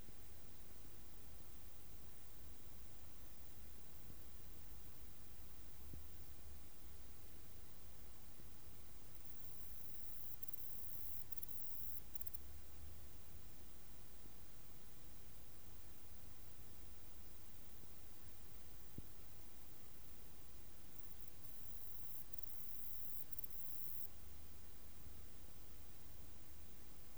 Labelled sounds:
Blackish Meadow Katydid (Conocephalus semivittatus)
- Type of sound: calling song